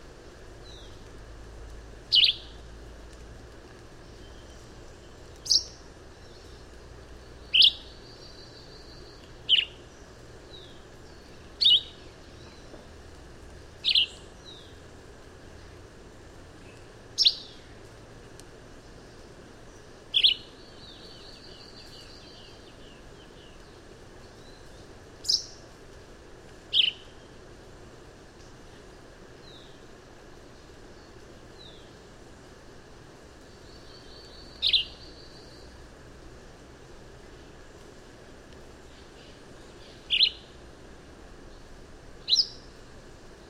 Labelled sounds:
Yellow-green Vireo (Vireo flavoviridis)
- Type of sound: song